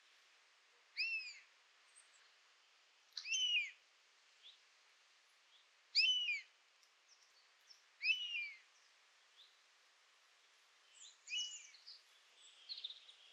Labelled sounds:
European Honey Buzzard (Pernis apivorus)
- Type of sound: call, flight call
- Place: Les Peupliers (near Ville-d'Avray), Hauts-de-Seine, Île-de-France, France
- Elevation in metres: 150
- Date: 2021-05-04 18:30